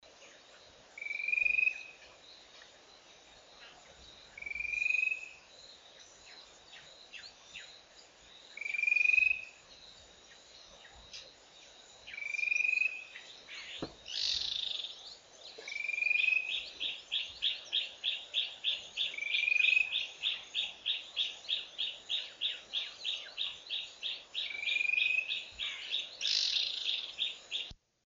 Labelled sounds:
Brubru (Nilaus afer)
- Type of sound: call
- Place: South Luangwa National Park Home, Zambia
- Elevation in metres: 510
- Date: 2004-07-20 07:00